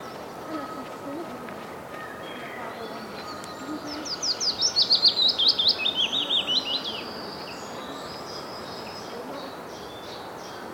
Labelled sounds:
Willow Warbler (Phylloscopus trochilus)
- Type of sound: aberrant, song
- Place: Arrondissement Antwerpen (near Kalmthout), Antwerp, Flanders, Belgium
- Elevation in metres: 20
- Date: 2023-04-02 09:00
- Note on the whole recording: This is a mixed singer. The previous year there was also a mixed singer at exactly the same spot, but that one had more chiffchaff notes in his song. So it depends to be seen if these mixed singers can learn later in life to sing more like they are supposed to do